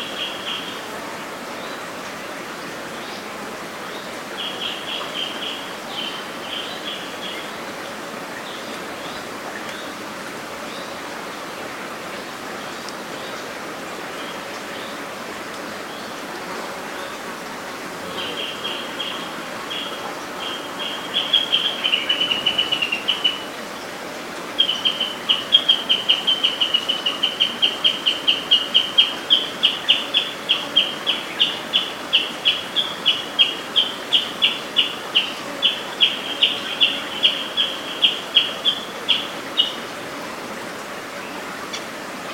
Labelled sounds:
Yellow-whiskered Greenbul (Eurillas latirostris)